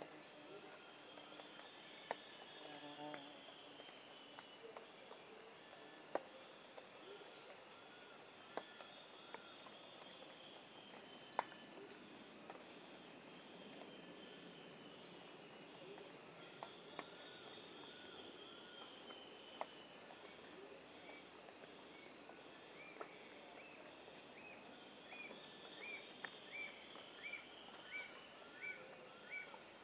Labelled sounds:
Sclater's Antwren (Myrmotherula sclateri)
- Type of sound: song